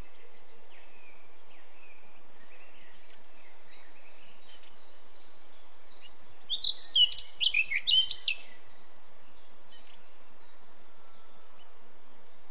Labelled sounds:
Eurasian Blackcap (Sylvia atricapilla)
- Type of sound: song